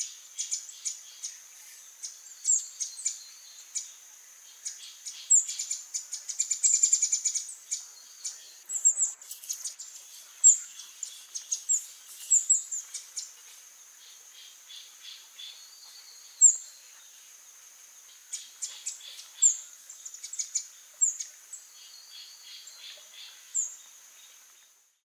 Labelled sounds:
Grey-headed Sunbird (Deleornis axillaris)
- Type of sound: call